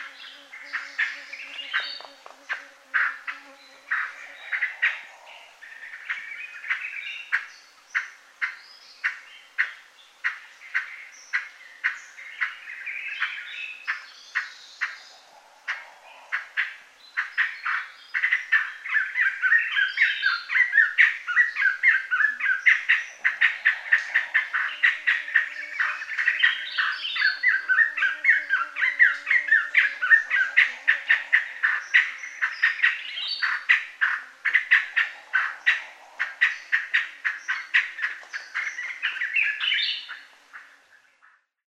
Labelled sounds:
Cabanis's Greenbul (Phyllastrephus cabanisi)
- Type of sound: song